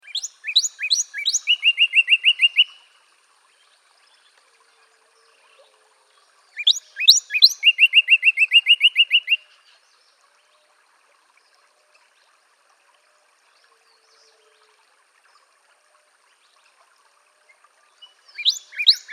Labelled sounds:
Northern Cardinal (Cardinalis cardinalis)
- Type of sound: song
- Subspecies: affinis
- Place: Las Cabras, Álamos, Sonora, Mexico
- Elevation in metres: 300
- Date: 2019-07-24 08:41